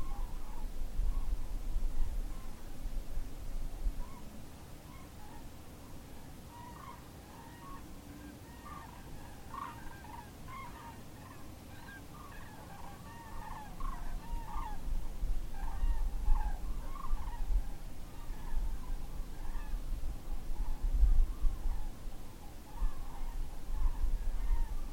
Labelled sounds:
Common Crane (Grus grus)
- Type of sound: nocturnal flight call